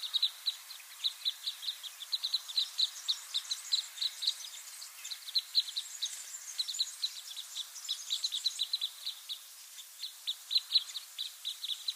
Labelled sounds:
Red Crossbill (Loxia curvirostra)